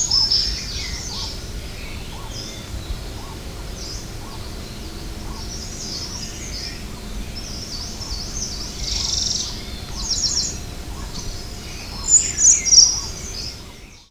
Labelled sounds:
Snowy-browed Flycatcher (Ficedula hyperythra)
- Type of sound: song